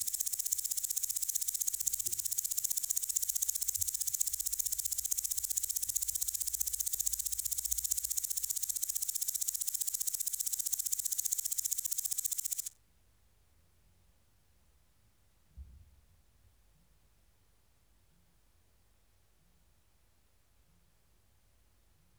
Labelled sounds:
Common Green Grasshopper (Omocestus viridulus)
- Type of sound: courtship song